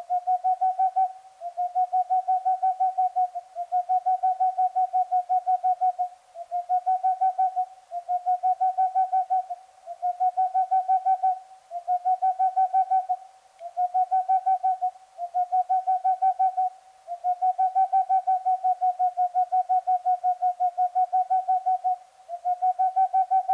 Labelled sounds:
Boreal Owl (Aegolius funereus)
- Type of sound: song